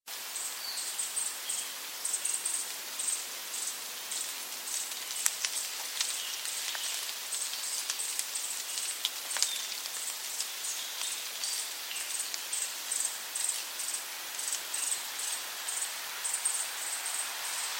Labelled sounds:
Chipping Sparrow (Spizella passerina)
- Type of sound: begging call
- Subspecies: passerina
- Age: juvenile
- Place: Heldon Pond Trail, Martin Hugh Macguire Hemlocks BCA, Clarence Fahnestock Memorial SP, New York, United States
- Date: 2013-07-14 11:00